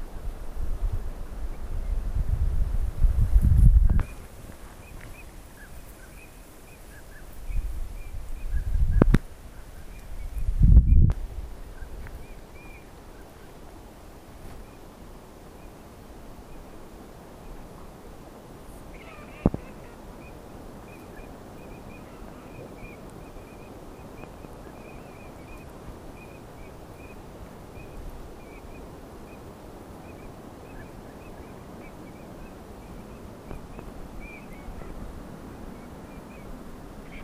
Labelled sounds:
Green-winged Teal (Anas carolinensis)
- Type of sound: call